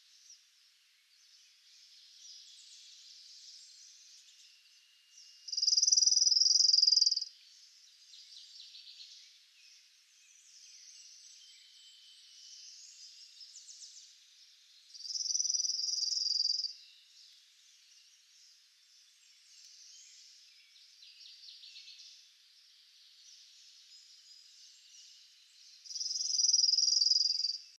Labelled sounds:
Orange-crowned Warbler (Leiothlypis celata)
- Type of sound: song